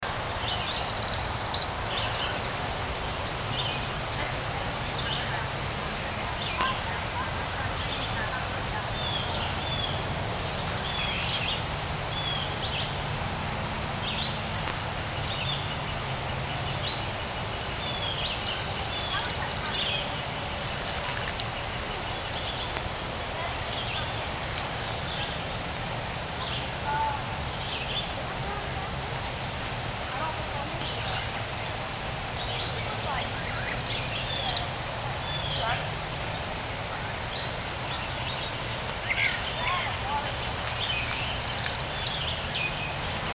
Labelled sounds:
Northern Parula (Setophaga americana)
- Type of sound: song
- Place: Big Creek Trail - Forsyth, Georgia, United States
- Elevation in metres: 310
- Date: 2011-04-21 08:30
- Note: Singing from low secondary woodland bordering swamp